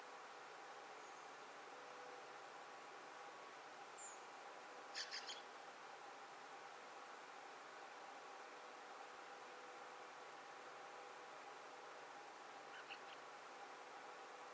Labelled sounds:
Ring Ouzel (Turdus torquatus)
- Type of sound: nocturnal flight call
- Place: Malmö, Malmö Municipality, Skåne län, Sweden
- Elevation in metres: 10
- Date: 2023-10-06 03:15
- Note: Nocmig in central Malmö